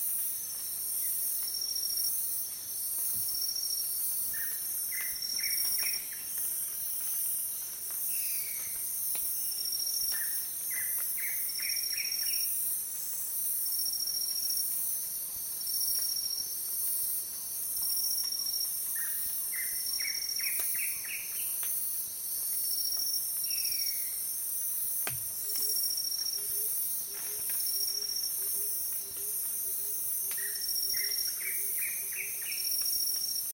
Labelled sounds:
Black Antbird (Cercomacroides serva)
- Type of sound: song